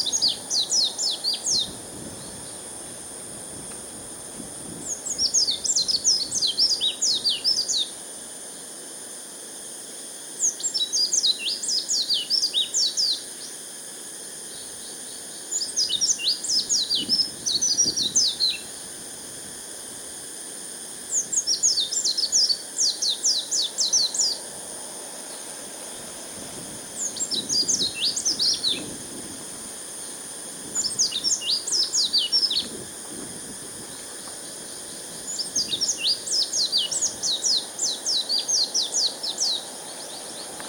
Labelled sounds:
Lowland White-eye (Zosterops meyeni)
- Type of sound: song